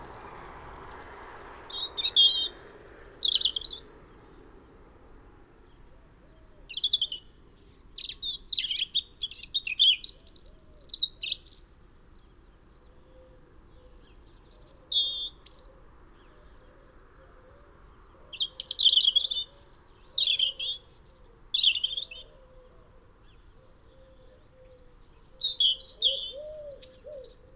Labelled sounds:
European Robin (Erithacus rubecula)
- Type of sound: song
- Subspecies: melophilus
- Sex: male
- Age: adult
- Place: Ryedale District, (near Helperthorpe), North Yorkshire, England, United Kingdom
- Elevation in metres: 80
- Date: 2022-01-15 07:41